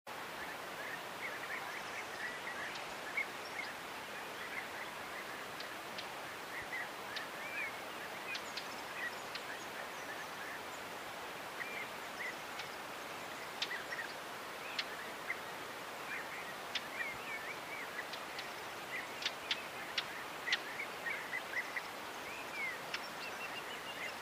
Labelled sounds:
Eastern Subalpine Warbler (Curruca cantillans)
- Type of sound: call, song
- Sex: male
- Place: ruta del agua, guillena, sevilla, andalucía, Spain
- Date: 2015-04-27
- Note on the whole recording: Grabado en bosque mediterráneo de quercíneas y acebuche con poca densidad de árboles, mucho matorral y terreno escarpado. Filtrado de voces humanas y ruido por mi amigo Jesús